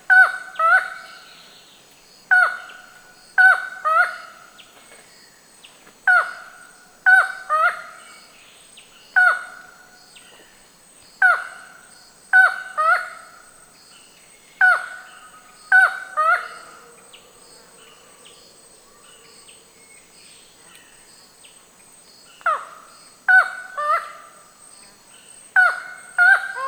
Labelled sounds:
Cryptic Forest Falcon (Micrastur mintoni)
- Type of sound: canto